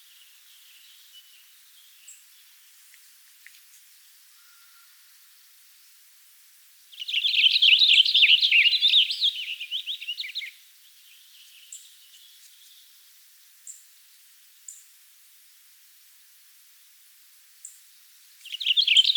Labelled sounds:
Cassin's Finch (Haemorhous cassinii)
- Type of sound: song